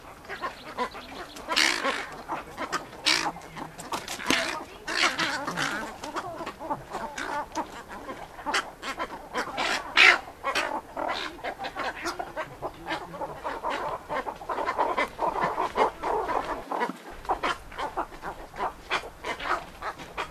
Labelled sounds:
Western Cattle Egret (Bubulcus ibis)
- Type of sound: call
- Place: La Puebla del Río, Sevilla, Andalucía, Spain
- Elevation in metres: 10
- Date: 2016-02-07 18:30